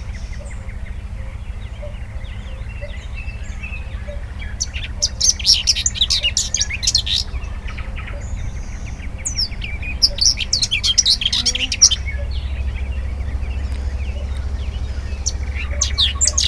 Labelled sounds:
Common Whitethroat (Curruca communis)
- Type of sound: song